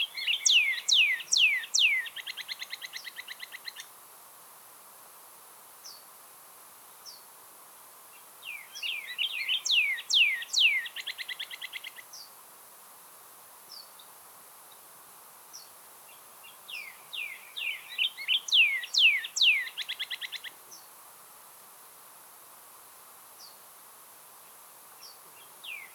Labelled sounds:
Northern Cardinal (Cardinalis cardinalis)
- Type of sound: song